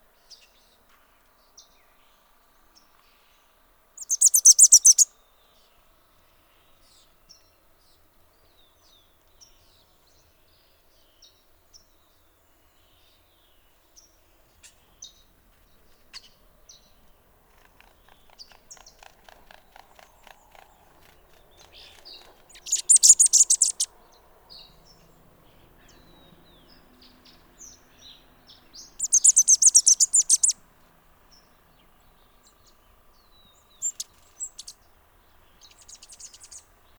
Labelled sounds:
Tamarugo Conebill (Conirostrum tamarugense)
- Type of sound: song